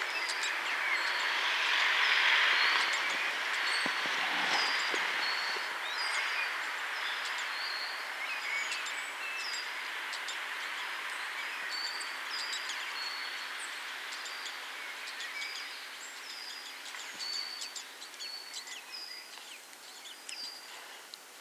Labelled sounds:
Red Crossbill (Loxia curvirostra)